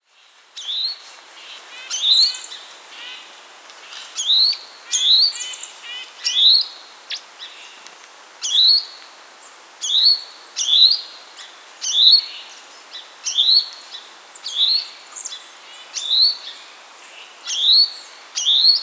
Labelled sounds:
Hutton's Vireo (Vireo huttoni)
- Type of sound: song
- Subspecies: obscurus
- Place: Dugualla State Park, Whidbey Island, Washington, United States
- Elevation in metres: 120
- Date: 2022-09-23 13:16